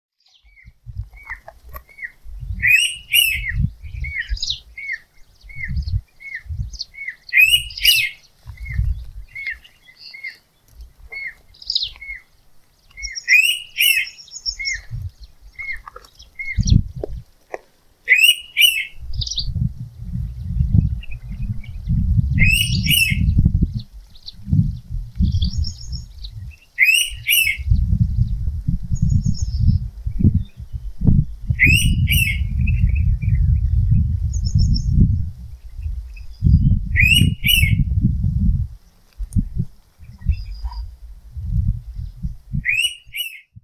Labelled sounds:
Indian Pitta (Pitta brachyura)
- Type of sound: song
- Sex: male
- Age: adult
- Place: Melakadi, Bhavnagar, Gujarat, India
- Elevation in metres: 130
- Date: 2021-06-09 10:00